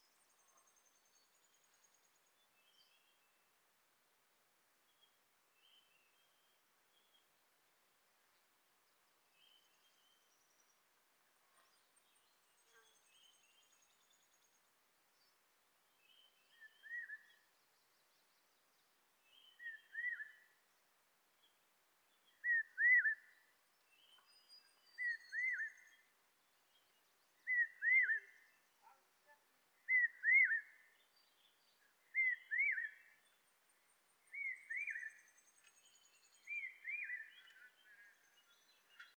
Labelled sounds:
Large Hawk-Cuckoo (Hierococcyx sparverioides)
- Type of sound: song